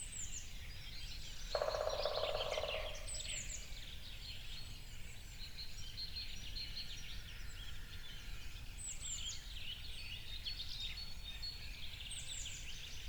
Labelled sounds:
Black Woodpecker (Dryocopus martius)
- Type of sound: drumming